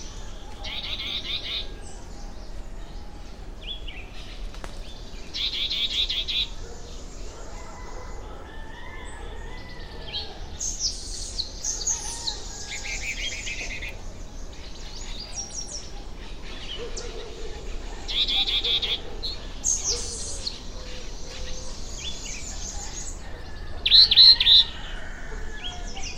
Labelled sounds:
San Andres Vireo (Vireo caribaeus)
- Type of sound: song